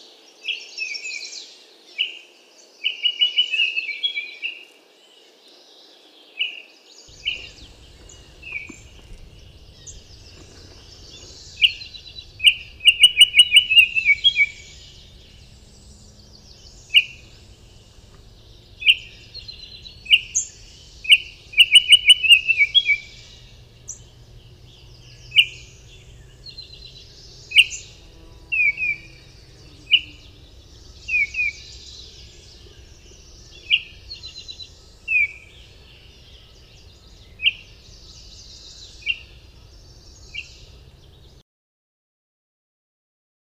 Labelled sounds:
Baltimore Oriole (Icterus galbula)
- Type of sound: song